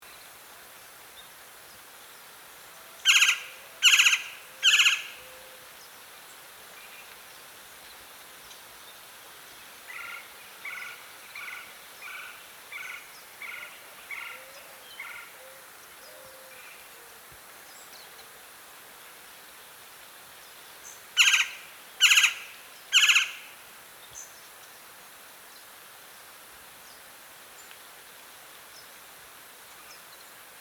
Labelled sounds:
Gila Woodpecker (Melanerpes uropygialis)
- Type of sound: call
- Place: Winterhaven, Imperial County, California, United States
- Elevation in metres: 60
- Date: 2021-04-21 06:00
- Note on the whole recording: About 15m away in dead cottonwood snag